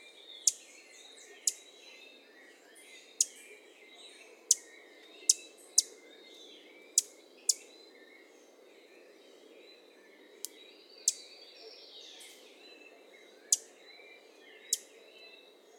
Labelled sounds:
St. Lucia Warbler (Setophaga delicata)
- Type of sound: begging call